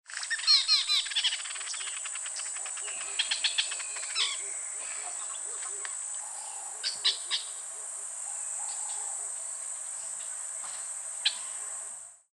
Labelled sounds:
Holub's Golden Weaver (Ploceus xanthops)
- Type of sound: call
- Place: Okavango river area, Rundu, Namibia
- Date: 2016-11-17 9:00